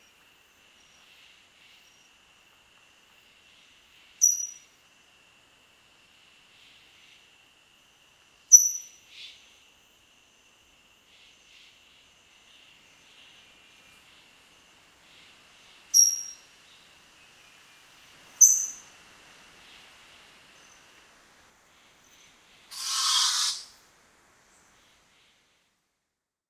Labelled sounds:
Spotted Catbird (Ailuroedus maculosus)
- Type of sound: call